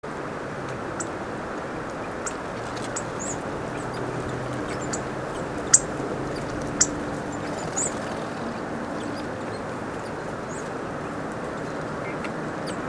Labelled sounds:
Hawfinch (Coccothraustes coccothraustes)
- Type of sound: call
- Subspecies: coccothraustes
- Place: Cheboksary, gorod Cheboksary, Республика Чувашская - Чувашия, Russian Federation
- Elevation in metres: 190
- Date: 2015-02-22 10:30